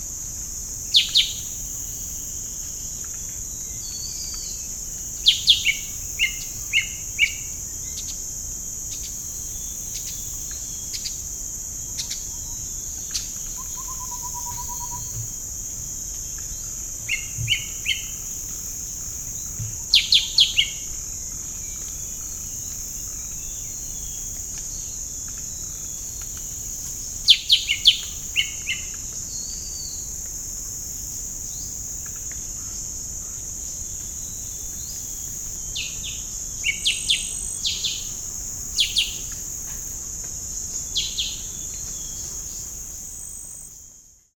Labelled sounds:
Lesser Green Leafbird (Chloropsis cyanopogon)
- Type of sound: call